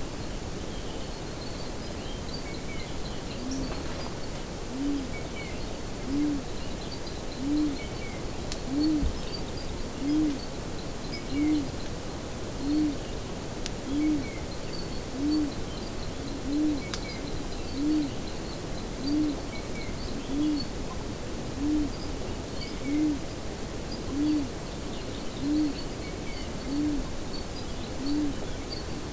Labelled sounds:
Band-tailed Pigeon (Patagioenas fasciata)
- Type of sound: song